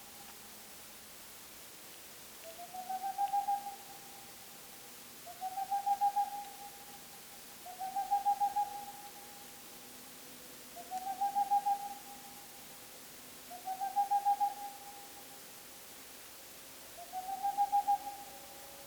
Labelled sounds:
Boreal Owl (Aegolius funereus)